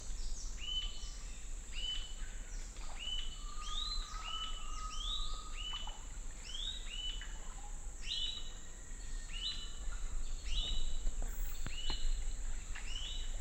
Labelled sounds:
Rufous-tailed Jacamar (Galbula ruficauda)
- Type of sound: call
- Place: Area Protegida y Reserva Natural Aquicuana, Bolivia
- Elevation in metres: 140
- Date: 2021-08-30 08:59
- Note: there is 1st one call and then another joining it. I do not whether it is a duet or a complete different species. In high varzea forest